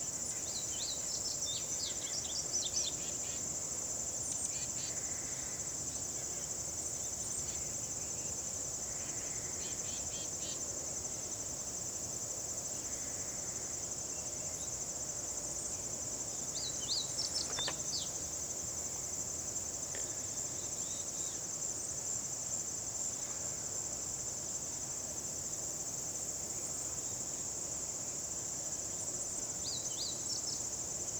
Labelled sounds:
Indigo Bunting (Passerina cyanea)
- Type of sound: song
- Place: Marshall Township (near Wexford), Allegheny County, Pennsylvania, United States
- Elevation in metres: 320
- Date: 2011-08-11 09:19
- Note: Unmodified. A clearing within State Game Land No 203